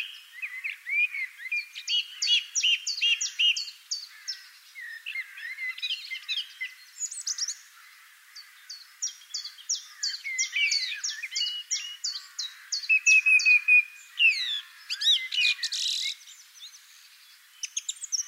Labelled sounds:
Song Thrush (Turdus philomelos)
- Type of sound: song